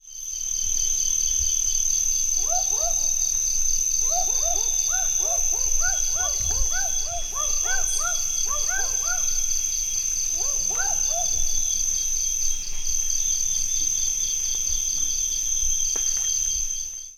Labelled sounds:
Barking Owl (Ninox connivens)
- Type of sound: song
- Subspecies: rufostrigata
- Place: Foli Logging Track, Halmahera, Indonesia
- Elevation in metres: 120
- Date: 2014-11-19 18:30
- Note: Brief section of more excited duetting